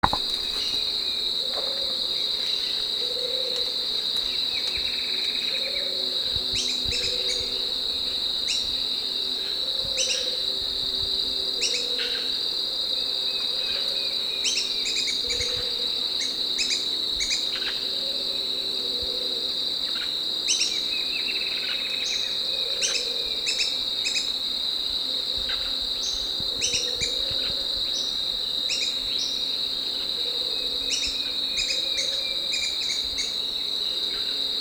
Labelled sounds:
White-throated Spadebill (Platyrinchus mystaceus)
- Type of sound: call
- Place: Serranópolis do Iguaçu, Serranópolis do Iguaçu, Paraná, Brazil
- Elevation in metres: 320
- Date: 2021-10-13 07:52